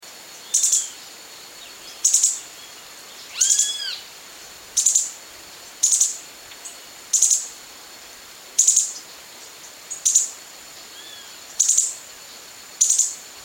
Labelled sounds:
Sharp-tailed Streamcreeper (Lochmias nematura)
- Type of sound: call
- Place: Campo Mourao, Paraná, Brazil
- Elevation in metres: 640
- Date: 2012-05-19 9:50